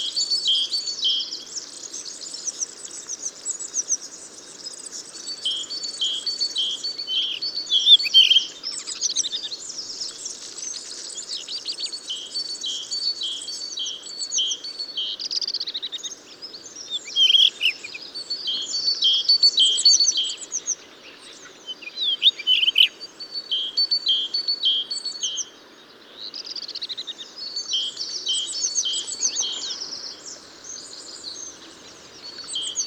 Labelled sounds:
Blue Rock Thrush (Monticola solitarius)
- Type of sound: song